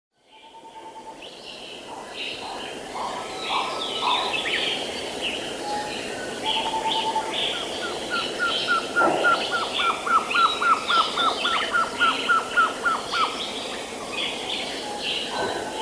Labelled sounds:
Gartered Trogon (Trogon caligatus)
- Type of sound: long call
- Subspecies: sallaei
- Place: El Imposible National Park, western El Salvador, El Salvador
- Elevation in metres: 750
- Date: 2006-05-15
- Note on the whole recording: bird seen; natural call